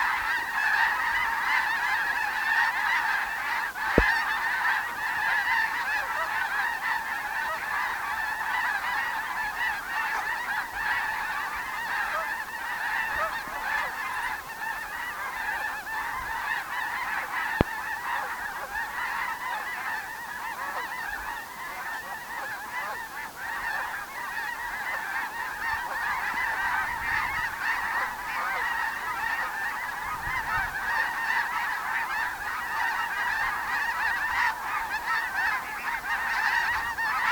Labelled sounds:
Snow Goose (Anser caerulescens)
- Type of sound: call